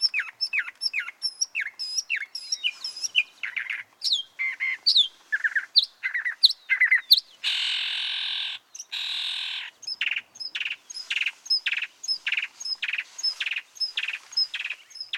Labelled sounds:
Patagonian Mockingbird (Mimus patagonicus)
- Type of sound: song